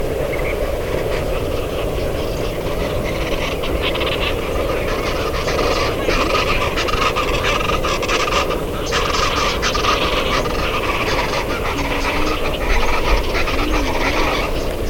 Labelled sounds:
West Mexican Chachalaca (Ortalis poliocephala)
- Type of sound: song
- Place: Barra de Potosí, Petatlán, Guerrero, Mexico
- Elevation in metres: 10
- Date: 2021-12-14 09:00